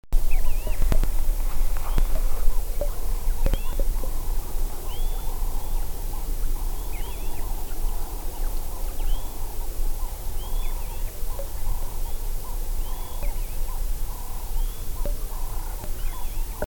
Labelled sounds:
Namaqua Sandgrouse (Pterocles namaqua)
- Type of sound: flight call
- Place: Kalahari Anib Lodge area, Namibia
- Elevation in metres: 1200
- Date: 2013-10-27 07:56
- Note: Two birds flying by at considerable distance, going S. Recording slightly filtered, and volume amplified. Calls audible at 0:00.25, 0:03.4, 0:06.9, 0:10.5 and 0:13.1